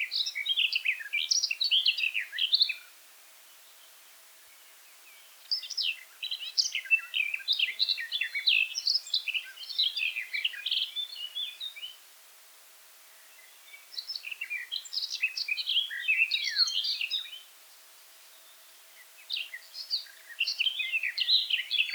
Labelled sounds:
Garden Warbler (Sylvia borin)
- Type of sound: song